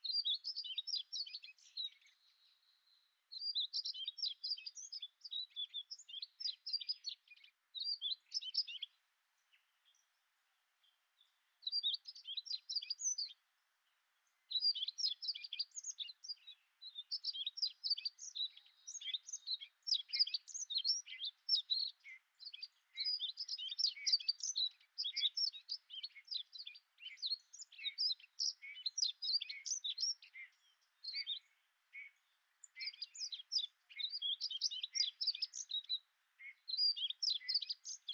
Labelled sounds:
Yellow-throated Bunting (Emberiza elegans)
- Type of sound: song